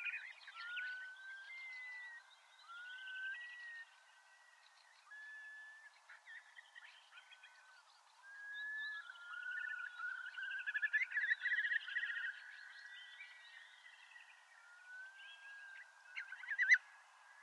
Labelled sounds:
Eurasian Curlew (Numenius arquata)